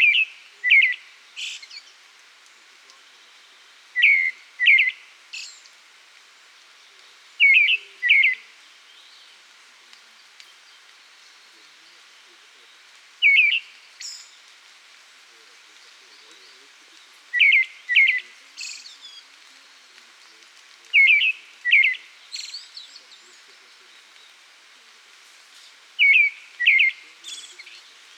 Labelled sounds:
Eyebrowed Thrush (Turdus obscurus)
- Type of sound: song